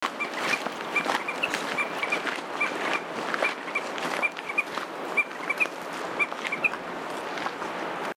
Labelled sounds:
Junin Tapaculo (Scytalopus gettyae)
- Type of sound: alarm call
- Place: Satipo road, Junin, Peru
- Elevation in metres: 2970
- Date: 2003-06-20
- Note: Initially uploaded as "Satipo road form " of S.macropus. Alarm calls?